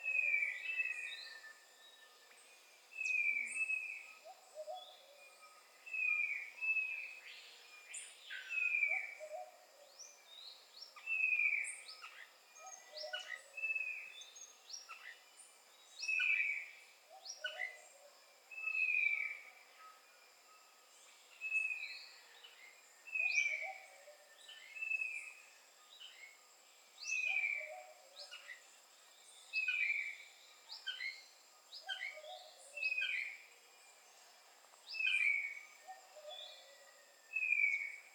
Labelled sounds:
Slaty-capped Shrike-Vireo (Vireolanius leucotis)
- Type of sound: song